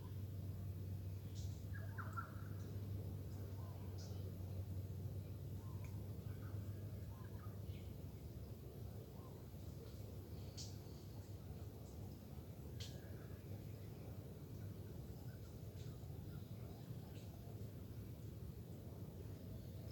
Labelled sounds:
Mangrove Robin (Peneothello pulverulenta)
- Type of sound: song